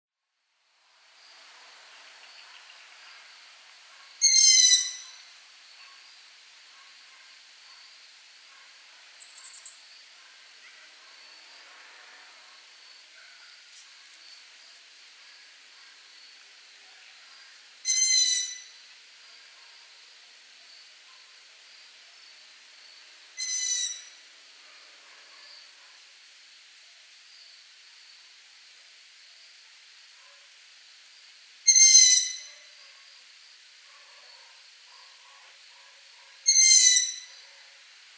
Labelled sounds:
Long-eared Owl (Asio otus)
- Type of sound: begging call
- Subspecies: otus
- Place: Korgalzhyn, Akmola, Kazakhstan
- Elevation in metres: 320
- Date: 2013-06-21 22:30
- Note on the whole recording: Begging of one youngster. Social calls of bats in between